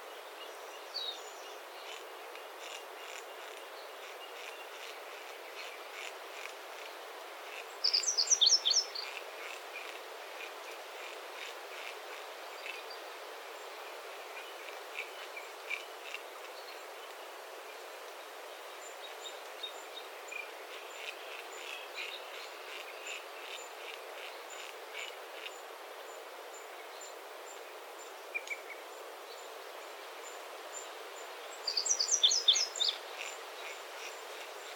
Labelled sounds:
Indigo Bunting (Passerina cyanea)
- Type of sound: song